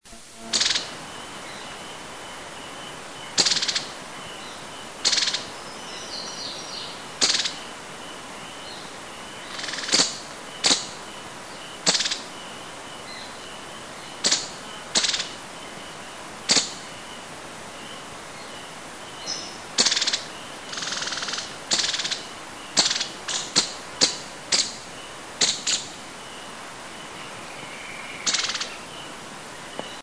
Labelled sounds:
Scalloped Antbird (Myrmoderus ruficauda)
- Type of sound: song
- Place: Pernambuco, Igarassu, Usina São José, Brazil
- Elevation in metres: 4
- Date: 2007-10-10